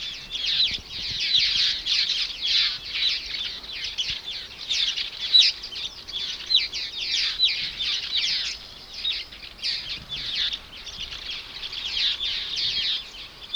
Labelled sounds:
South African Cliff Swallow (Petrochelidon spilodera)
- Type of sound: call